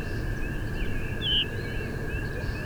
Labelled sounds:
Veery (Catharus fuscescens)
- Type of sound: nocturnal flight call
- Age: adult
- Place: Township Of Cavan Monaghan (near Millbrook), Peterborough County, Ontario, Canada
- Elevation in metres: 260
- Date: 2023-05-12 05:00
- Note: 235 ms, 2.5 - 3.5 kHz, 50 minutes before sunrise during "thrush descent"